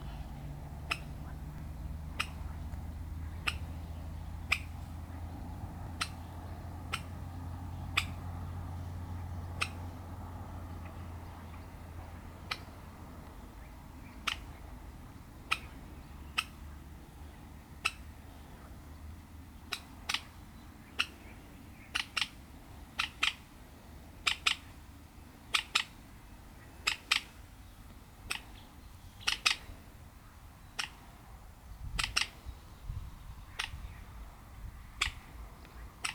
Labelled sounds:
Common Moorhen (Gallinula chloropus)